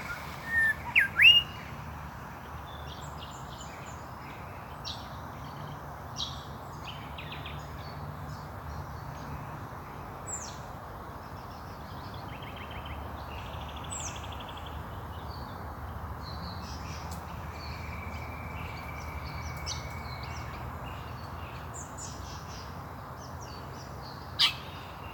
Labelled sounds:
Grey Shrikethrush (Colluricincla harmonica)